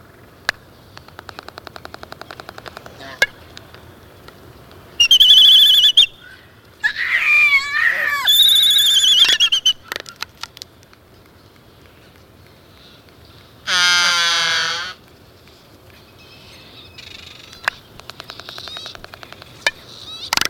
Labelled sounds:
Laysan Albatross (Phoebastria immutabilis)